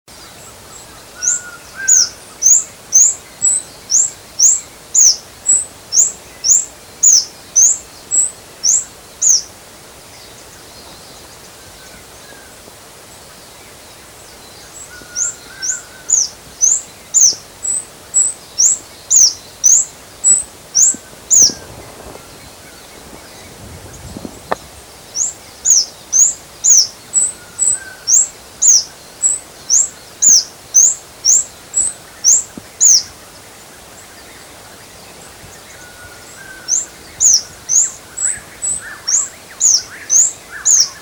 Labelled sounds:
Grey-browed Brushfinch (Arremon assimilis)
- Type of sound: song
- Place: Pichincha: Guantug Pungo, Maquipucuna, Ecuador
- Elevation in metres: 2700
- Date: 2007-03-07